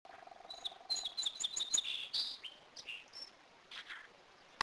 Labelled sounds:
Song Sparrow (Melospiza melodia)
- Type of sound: song
- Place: Patagonia Preserve, Santa Cruz County, AZ, United States
- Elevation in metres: 1260
- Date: 2009-03-30 7:00